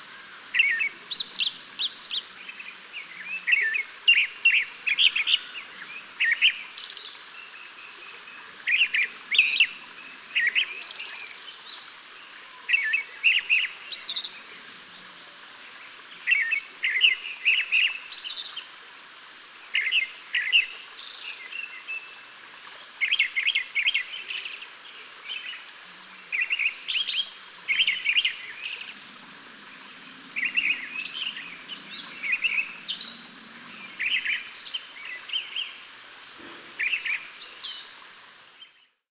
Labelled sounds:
Tickell's Thrush (Turdus unicolor)
- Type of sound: song